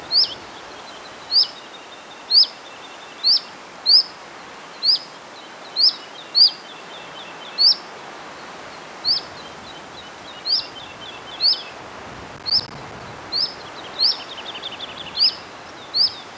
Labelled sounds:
Common Chiffchaff (Phylloscopus collybita)
- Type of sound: call
- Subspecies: collybita
- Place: Lavigerie, Cantal, Auvergne-Rhône-Alpes, France
- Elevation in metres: 1300
- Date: 2017-05-24 08:45
- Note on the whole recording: Same bird as XC391801 and XC391802. High-pass filtered (1000Hz, 6dB)